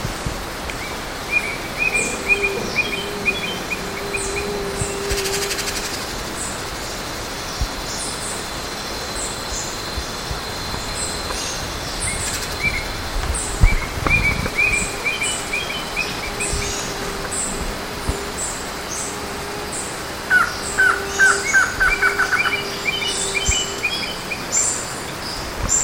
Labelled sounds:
Bright-rumped Attila (Attila spadiceus)
- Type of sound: song
- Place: Bosques de Bavaria, Villavicencio, Meta, Colombia
- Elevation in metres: 650
- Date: 2017-01-20 09:00